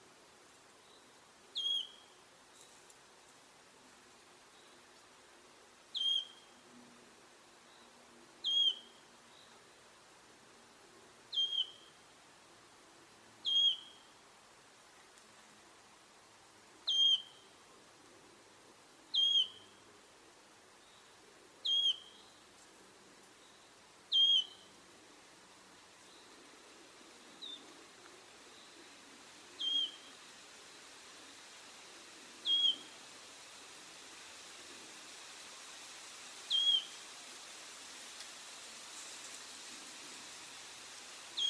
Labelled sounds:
Wood Warbler (Phylloscopus sibilatrix)
- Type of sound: call